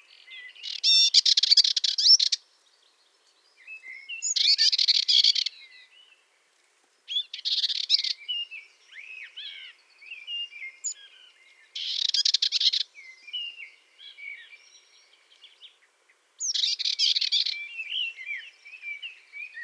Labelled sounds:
Dartford Warbler (Curruca undata)
- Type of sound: song